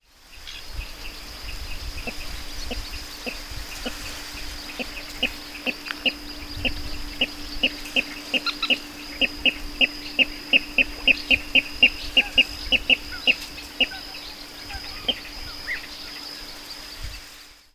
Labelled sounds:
Water Rail (Rallus aquaticus)
- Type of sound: call
- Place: Marjal dels Moros (Sagunt), Valencia, Comunidad Valenciana, Spain
- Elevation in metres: 0
- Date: 2020-06-08 20:23
- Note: Grabado en un entorno de carrizal con lámina de agua y algún Tamarix. El reclamo proviene del interior del carrizal